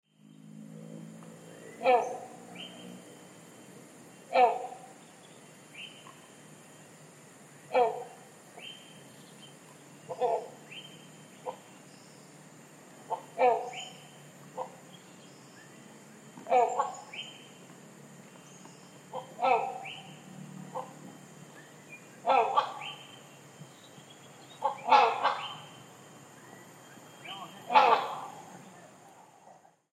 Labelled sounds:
Rhinoceros Hornbill (Buceros rhinoceros)
- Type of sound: call
- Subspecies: rhinoceros
- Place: Taiping Lake Gardens, Perak, Malaysia
- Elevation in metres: 20
- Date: 2022-01-26 12:00